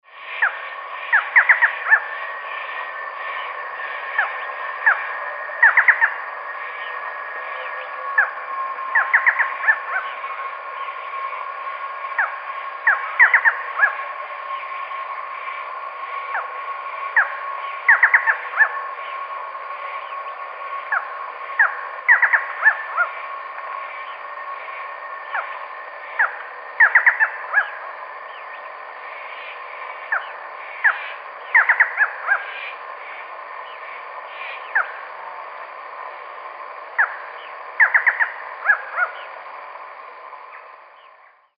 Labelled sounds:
Barred Forest Falcon (Micrastur ruficollis)
- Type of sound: song
- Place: Ka a guy Rorry, Caaguazu, Paraguay